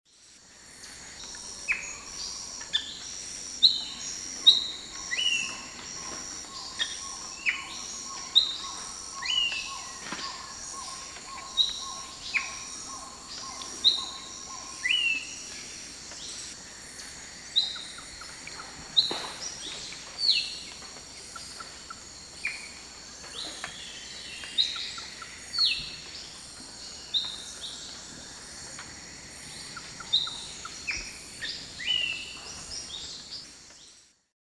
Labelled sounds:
Epaulet Oriole (Icterus cayanensis)
- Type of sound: song
- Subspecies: chrysocephalus
- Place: Sucumbíos: 'La Selva Jungle Lodge', n bank Río Napo, Ecuador
- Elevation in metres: 220